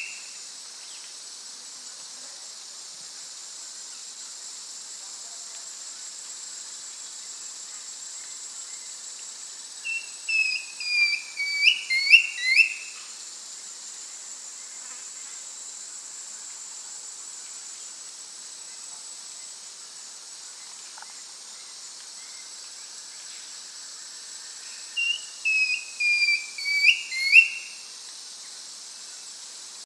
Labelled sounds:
Long-tailed Woodcreeper (Deconychura longicauda)
- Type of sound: song